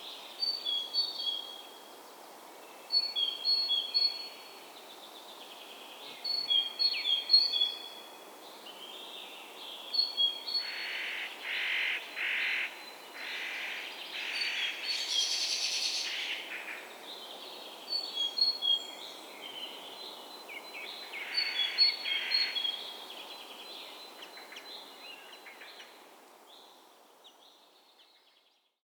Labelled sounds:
Spotted Nutcracker (Nucifraga caryocatactes)
- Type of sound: alarm call